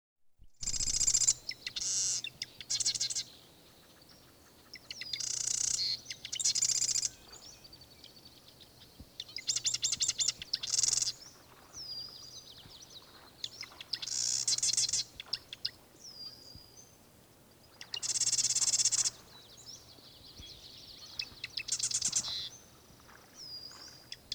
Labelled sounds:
Marsh Wren (Cistothorus palustris)
- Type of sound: song
- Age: adult
- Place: Minnekada Regional Park, British Columbia, Canada
- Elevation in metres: 0
- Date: 1989-04-30 08:00
- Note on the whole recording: Mono recording one Sennheiser in parabola with cassette tape, analog